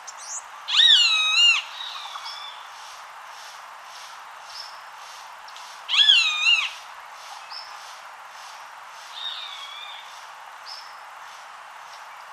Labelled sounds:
Roadside Hawk (Rupornis magnirostris)
- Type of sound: call